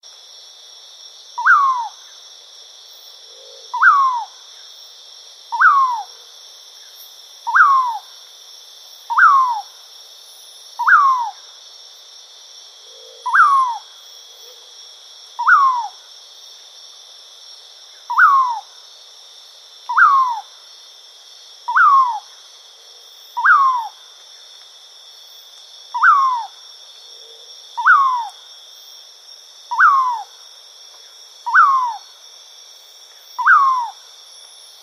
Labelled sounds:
Pauraque (Nyctidromus albicollis)
- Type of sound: song
- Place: Reserva Mangaloma, Pichincha, Ecuador
- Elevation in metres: 850
- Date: 2015-04-01 03:30